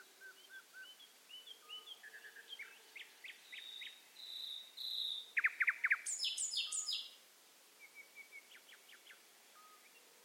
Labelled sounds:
Common Nightingale (Luscinia megarhynchos)
- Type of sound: song